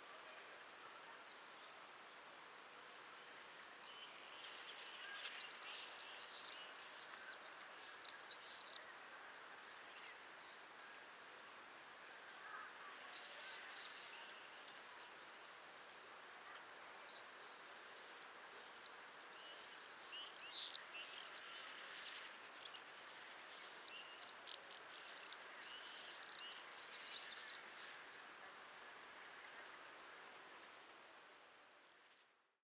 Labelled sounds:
Common Swift (Apus apus)
- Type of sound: flight call